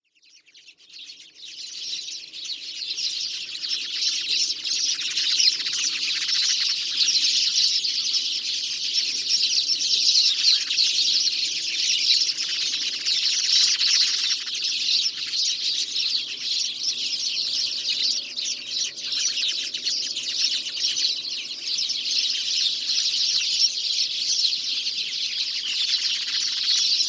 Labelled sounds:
Spanish Sparrow (Passer hispaniolensis)
- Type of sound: call, roost calls
- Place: Delta del Po di Rovigo, Veneto, Italy
- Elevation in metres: 0
- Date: 2015-04-12 18:30